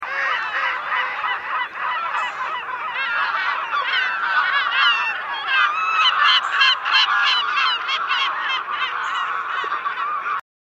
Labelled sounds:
Yellow-legged Gull (Larus michahellis)
- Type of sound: call, flight call
- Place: Birieux, Ain, Auvergne-Rhône-Alpes, France
- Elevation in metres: 280
- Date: 2019-11-23 07:00
- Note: Le manque de clarté et l'abondance d'oiseaux ne m'ont pas permis des les observer directement